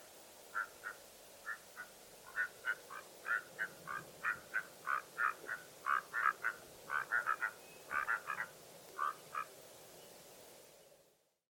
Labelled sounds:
Karoo Korhaan (Eupodotis vigorsii)